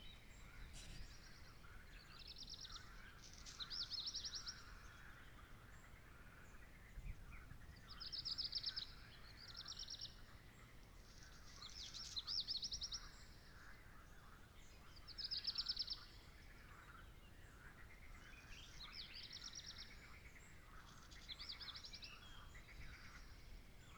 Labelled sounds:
Black Redstart (Phoenicurus ochruros)
- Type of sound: song